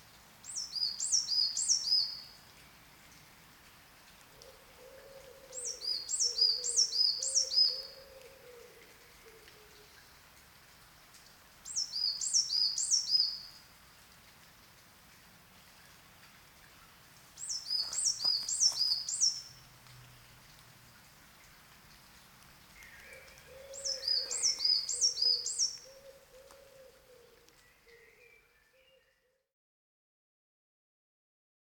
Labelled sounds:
Coal Tit (Periparus ater)
- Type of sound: song